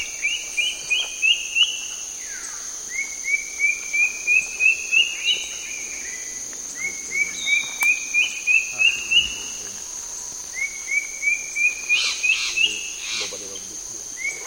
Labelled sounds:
Philippine Drongo-Cuckoo (Surniculus velutinus)
- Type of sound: song
- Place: PICOP, Bislig, Mindanao, Philippines
- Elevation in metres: 160
- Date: 2015-01-24 09:00